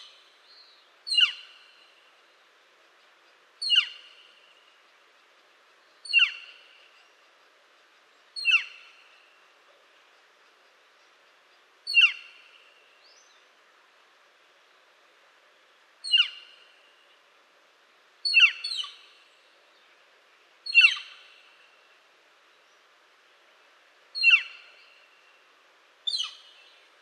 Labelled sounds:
Northern Flicker (Colaptes auratus)